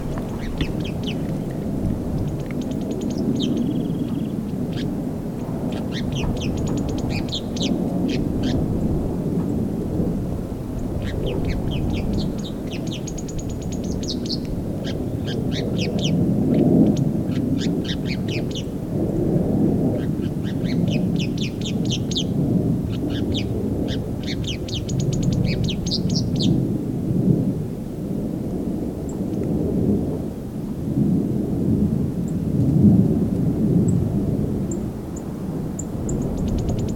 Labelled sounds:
Bell's Sparrow (Artemisiospiza belli)
- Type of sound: call
- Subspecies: belli
- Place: Upper Big Tujunga Canyon Road mile 2.5, San Gabriel Mountains, Los Angeles County, California, United States
- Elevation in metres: 1000
- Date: 2019-02-16 10:17
- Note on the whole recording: Recorded at a range of about 8 meters while the bird was in chaparral dominated by chamise. Equipment: Sony PCM-M10 recorder and a Sennheiser ME67 microphone. Edits: trimmed and normalized to -3 dB. Loud low-frequency noise from a jet is also audible. Arg